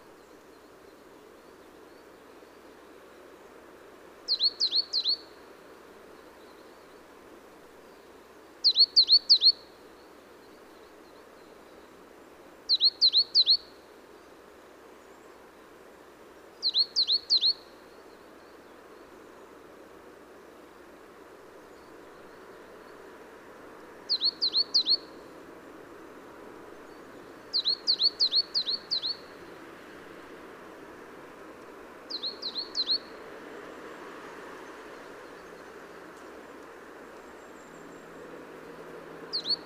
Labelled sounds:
Coal Tit (Periparus ater)
- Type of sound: song